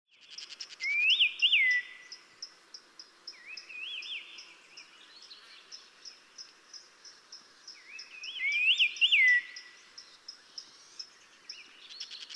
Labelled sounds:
Elliot's Laughingthrush (Trochalopteron elliotii)
- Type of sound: song
- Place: Beishan National Forest Park, Qinghai, China
- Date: 2019-07-07 10:00